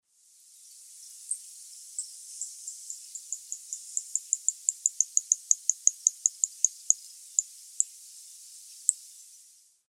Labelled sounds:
Little Thornbird (Phacellodomus sibilatrix)
- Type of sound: song
- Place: San Javier, Santa Fe, Argentina
- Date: 2006-03-15